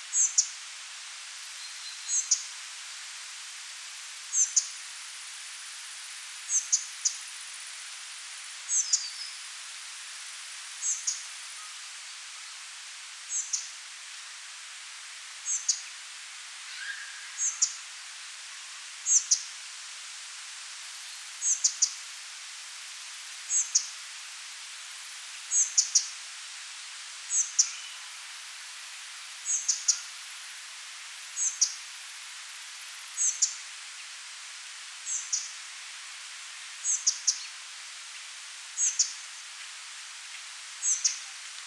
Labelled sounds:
Spotted Flycatcher (Muscicapa striata)
- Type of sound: Song